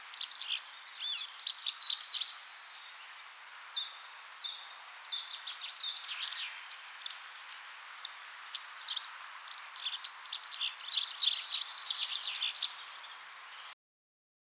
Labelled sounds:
White Wagtail (Motacilla alba)